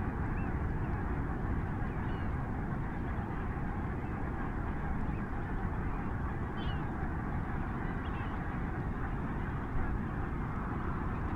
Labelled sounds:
Pink-footed Goose (Anser brachyrhynchus)